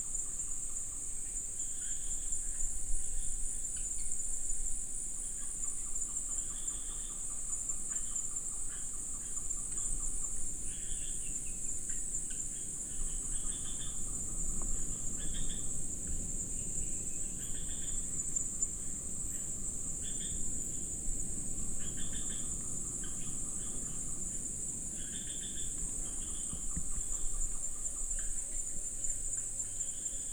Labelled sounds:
Palau Nightjar (Caprimulgus phalaena)
- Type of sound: song